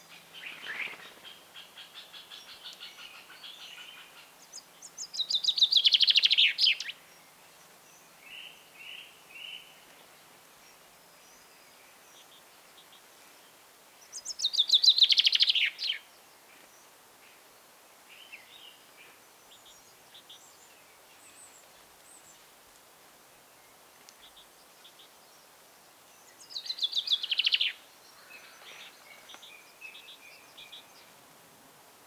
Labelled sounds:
Common Chaffinch (Fringilla coelebs)
- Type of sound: song